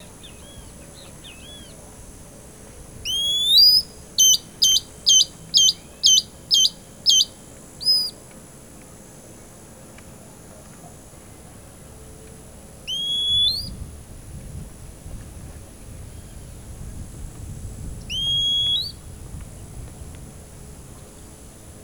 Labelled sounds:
Rusty-margined Flycatcher (Myiozetetes cayanensis)
- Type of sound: call
- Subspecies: cayanensis
- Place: Córrego da Onça, São José do Rio Preto, São Paulo, Brazil
- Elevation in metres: 500
- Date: 2019-10-18 15:00